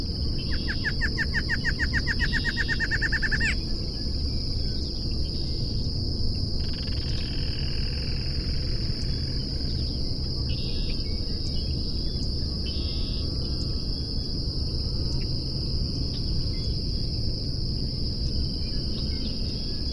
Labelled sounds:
Barred Antshrike (Thamnophilus doliatus)
- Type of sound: alarm call, song
- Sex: male
- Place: Minatitlan, refineria de SAnta Alejandrina, Veracruz, Mexico
- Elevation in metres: 40
- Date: 2016-02-26 08:00
- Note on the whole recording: wiltronics